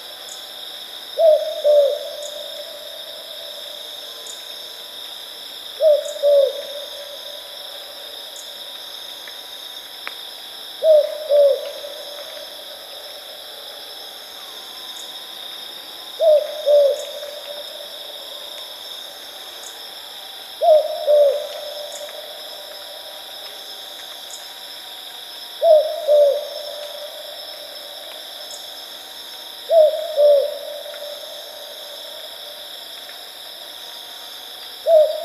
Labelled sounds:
Australian Boobook (Ninox boobook)
- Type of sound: song